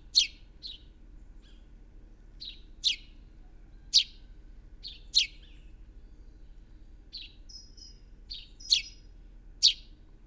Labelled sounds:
Eurasian Tree Sparrow (Passer montanus)
- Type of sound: call